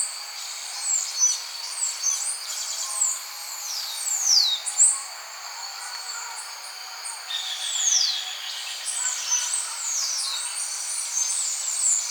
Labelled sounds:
Bananaquit (Coereba flaveola)
- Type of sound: song